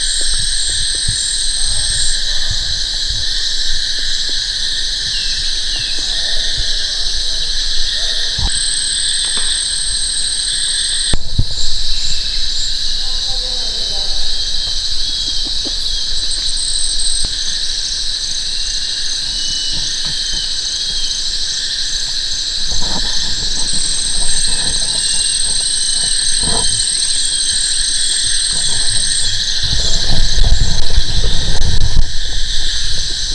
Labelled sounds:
Grey Antwren (Myrmotherula menetriesii)
- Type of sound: song